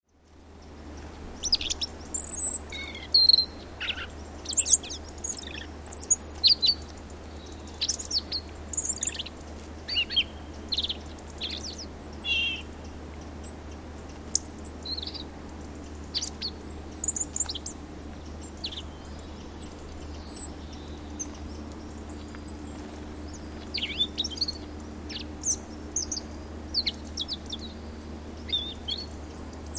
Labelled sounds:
European Robin (Erithacus rubecula)
- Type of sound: call, subsong
- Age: juvenile, uncertain
- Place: Punta dos Espiños, Carreirón, Arousa, Galicia, Spain
- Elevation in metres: 0
- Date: 2021-09-25 10:30
- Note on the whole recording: Party of three probably juvenile robins fluttering and twittering high pitched and scratchy calls. HPF 300